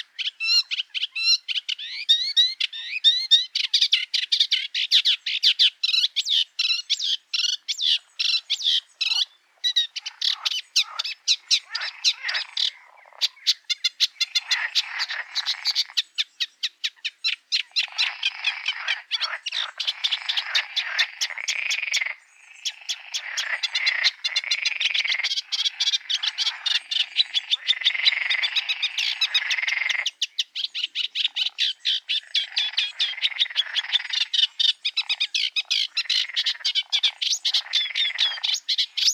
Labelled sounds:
Eurasian Reed Warbler (Acrocephalus scirpaceus)
- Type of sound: song